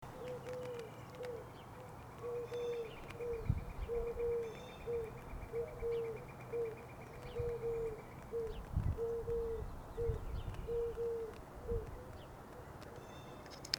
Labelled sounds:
Eurasian Collared Dove (Streptopelia decaocto)
- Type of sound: song
- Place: Fort Collins, Larimer County, Colorado, United States
- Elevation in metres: 1650
- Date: 2015-04-08 09:00